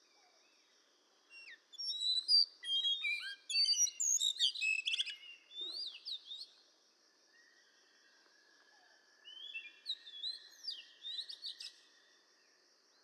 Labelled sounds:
Blue Whistling Thrush (Myophonus caeruleus)
- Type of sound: song
- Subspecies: caeruleus
- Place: Pak Sha O, Sai Kung District, New Territories, Hong Kong, China
- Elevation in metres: 70
- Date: 2018-03-03 07:00
- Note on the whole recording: Riparian evergreen secondary broadleaf woodland. 12dB HP 500Hz